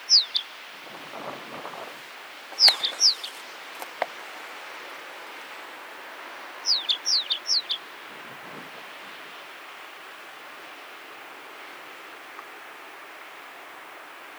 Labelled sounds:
New Zealand Pipit (Anthus novaeseelandiae)
- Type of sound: song